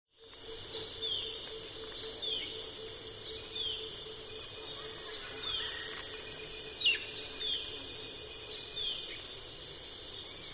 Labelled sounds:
Buff-throated Sunbird (Chalcomitra adelberti)
- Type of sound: call
- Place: Bobiri Butterfly Reserve, Ghana
- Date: 2022-03-12 18:00